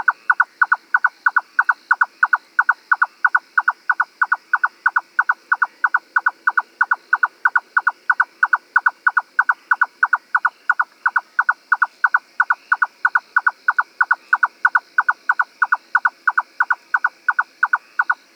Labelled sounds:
Red-necked Nightjar (Caprimulgus ruficollis)
- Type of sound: song